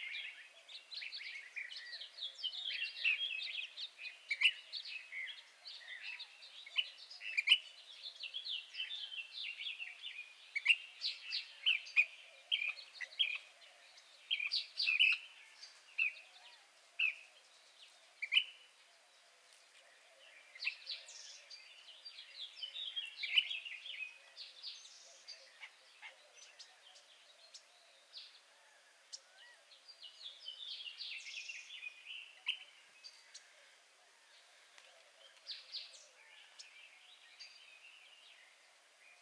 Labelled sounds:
Ash-throated Flycatcher (Myiarchus cinerascens)
- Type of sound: call